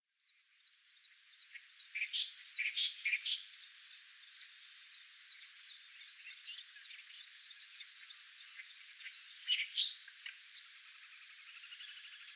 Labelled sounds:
Clamorous Reed Warbler (Acrocephalus stentoreus)
- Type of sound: song
- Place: Dead Sea Region, Be'er Sheva, South District, Israel
- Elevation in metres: -380
- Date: 2018-03-02 14:24
- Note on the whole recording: Filtering